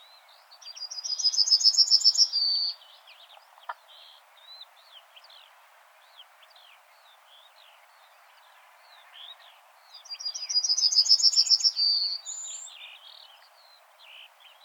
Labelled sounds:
Yellowhammer (Emberiza citrinella)
- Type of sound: song